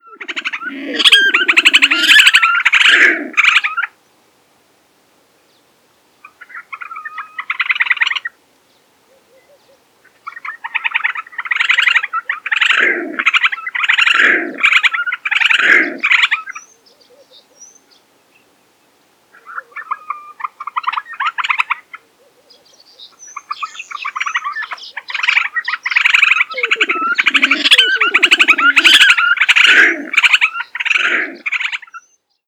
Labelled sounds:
Black Crake (Zapornia flavirostra)
- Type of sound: call
- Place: Klerksdorp (near Stilfontein), Southern DC, North West, South Africa
- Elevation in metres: 1300
- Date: 2019-05-17 08:30
- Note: Good call from birds in small rivulet with thick reeds